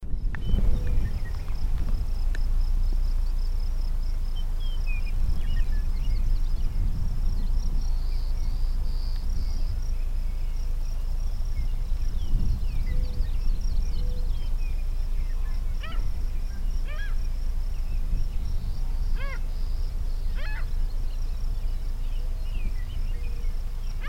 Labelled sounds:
Clay-colored Sparrow (Spizella pallida)
- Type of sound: song
- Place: Fort Peck, Valley County, Montana, United States
- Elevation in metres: 600
- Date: 2016-05-07 11:40